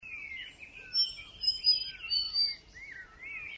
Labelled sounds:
Large-billed Leaf Warbler (Phylloscopus magnirostris)
- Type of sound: call, song
- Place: Fambong Lho, East Sikkim, Sikkim, India
- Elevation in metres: 1900
- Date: 2016-05-04 05:53